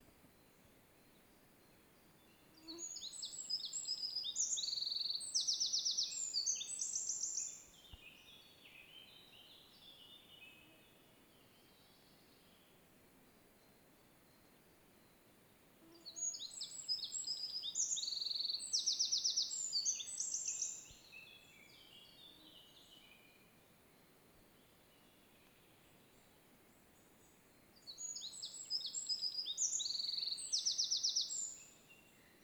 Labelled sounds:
Eurasian Wren (Troglodytes troglodytes)
- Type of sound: song
- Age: adult
- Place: Baguslavka, Brest District, Brest Region, Belarus
- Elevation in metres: 170
- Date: 2020-07-05 07:10